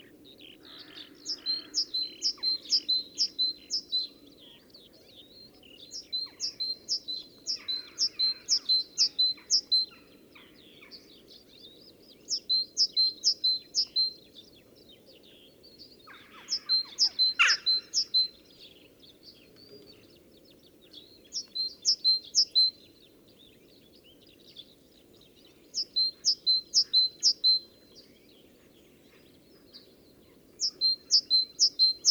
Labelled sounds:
Great Tit (Parus major)
- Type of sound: song